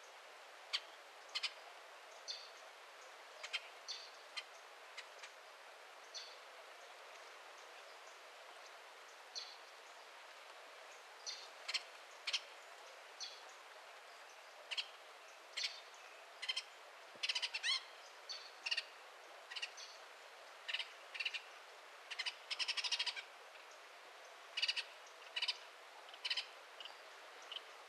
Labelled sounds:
Hooded Oriole (Icterus cucullatus)
- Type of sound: call